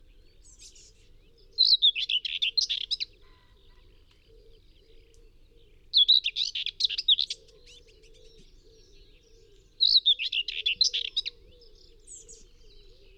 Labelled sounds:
Common Whitethroat (Curruca communis)
- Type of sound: song
- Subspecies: communis
- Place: Ryedale District (near Helperthorpe), North Yorkshire, England, United Kingdom
- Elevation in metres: 80
- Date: 2009-07-09
- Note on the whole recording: Whitethroat song ... not filtered ... parabolic ... background noise ... recorded early morning ... some flare